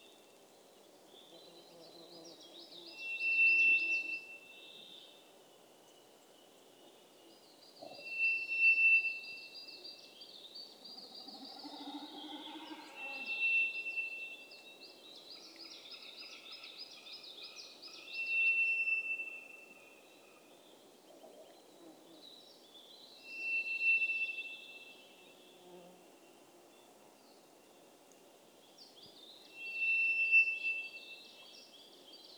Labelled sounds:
White's Thrush (Zoothera aurea)